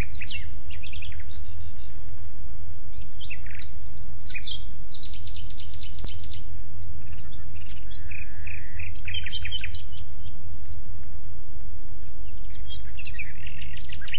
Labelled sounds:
Common Nightingale (Luscinia megarhynchos)
- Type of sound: song